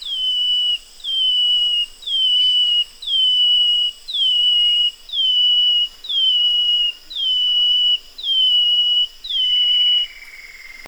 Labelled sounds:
Brown-headed Greenlet (Hylophilus brunneiceps)
- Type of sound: song